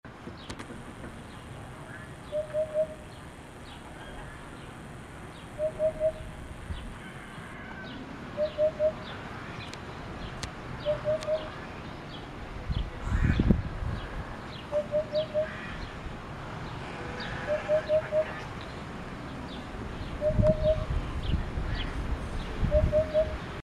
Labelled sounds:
Eurasian Hoopoe (Upupa epops)
- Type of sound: song
- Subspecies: epops
- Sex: male
- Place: Toky, Pidvolochys'kyi district, Ternopil's'ka oblast, Ukraine
- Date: 2015-04-26